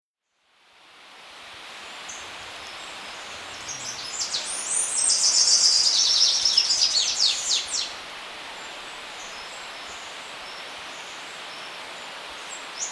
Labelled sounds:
Yellow-headed Brushfinch (Atlapetes flaviceps)
- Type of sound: song
- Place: Juntas, Tolima, Colombia
- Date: 2010-01-04 07:30